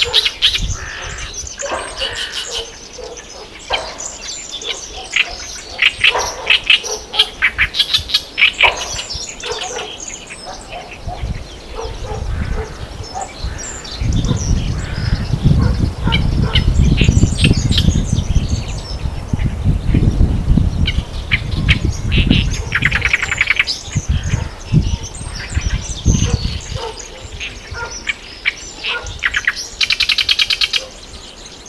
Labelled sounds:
Oriental Reed Warbler (Acrocephalus orientalis)
- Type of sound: song